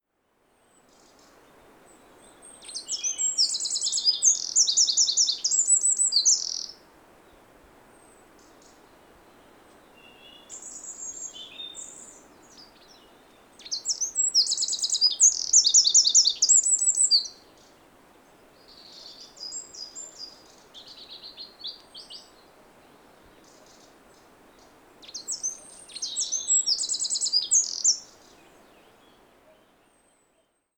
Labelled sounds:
Eurasian Wren (Troglodytes troglodytes)
- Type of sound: song
- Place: Ain Soltane, Ghardimaou, Gouvernorat de Jendouba, Tunisia
- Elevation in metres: 950
- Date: 2015-05-15 08:00